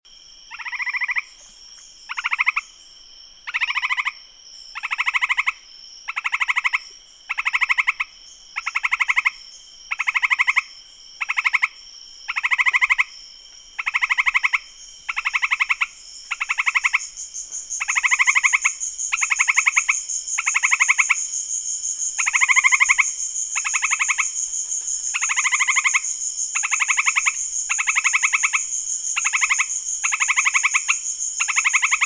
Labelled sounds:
White-crowned Tapaculo (Scytalopus atratus)
- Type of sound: song
- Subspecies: confusus
- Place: RNA Arrierito Antioqueño, Anorí, Antioquia, Colombia
- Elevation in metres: 1800
- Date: 2011-06-16 14:45